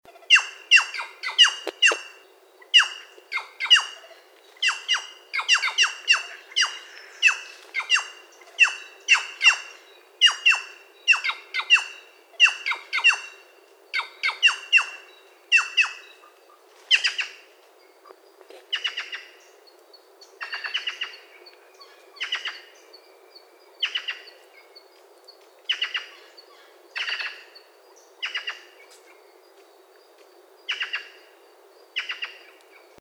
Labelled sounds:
Plush-crested Jay (Cyanocorax chrysops)
- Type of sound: song
- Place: Pains- Minas Gerais State, Brazil
- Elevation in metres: 835
- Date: 2010-04-26 06:56